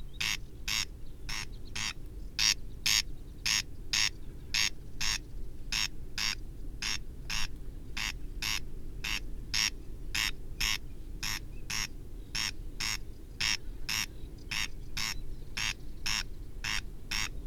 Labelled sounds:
Corn Crake (Crex crex)
- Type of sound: song